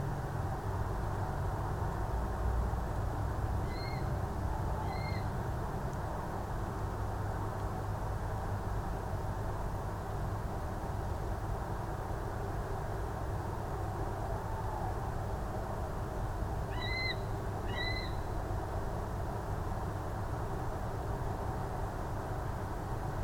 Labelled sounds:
Little Grebe (Tachybaptus ruficollis)
- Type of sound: nocturnal flight call
- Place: Marcel Paul (near Vaires-sur-Marne), Seine-et-Marne, Île-de-France, France
- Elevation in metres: 40
- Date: 2024-02-21 04:30